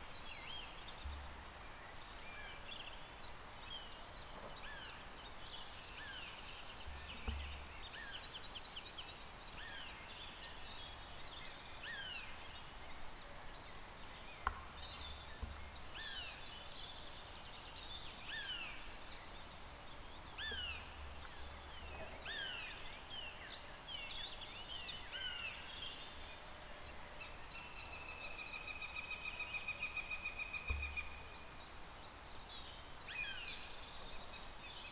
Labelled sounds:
Northern Goshawk (Accipiter gentilis)